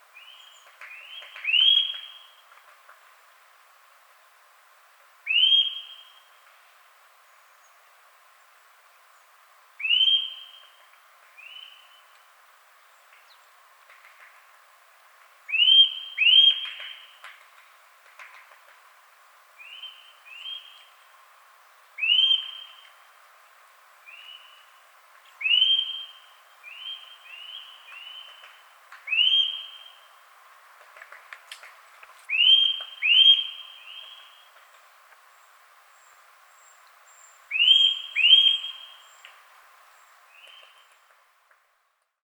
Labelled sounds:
Eurasian Nuthatch (Sitta europaea)
- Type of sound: song